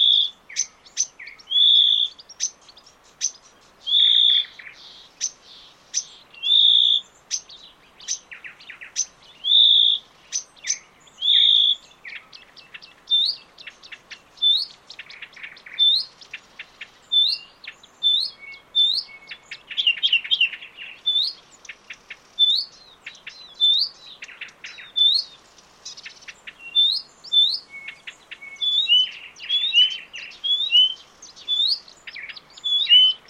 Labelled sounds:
Blyth's Reed Warbler (Acrocephalus dumetorum)
- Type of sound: song